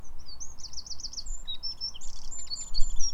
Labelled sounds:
Eurasian Wren (Troglodytes troglodytes)
- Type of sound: song
- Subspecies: troglodytes
- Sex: male
- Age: adult
- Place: Sully, Vale of Glamorgan, Wales, United Kingdom
- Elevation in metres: 0
- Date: 2017-06-29 11:30